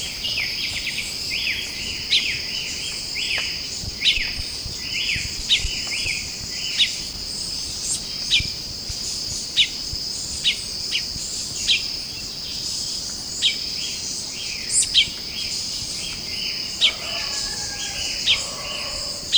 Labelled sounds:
Lemon-rumped Tanager (Ramphocelus icteronotus)